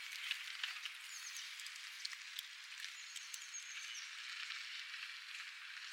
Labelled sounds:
Oak Titmouse (Baeolophus inornatus)
- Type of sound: call
- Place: Fallbrook, San Diego County, California, United States
- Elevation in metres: 110
- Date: 2016-02-18 15:00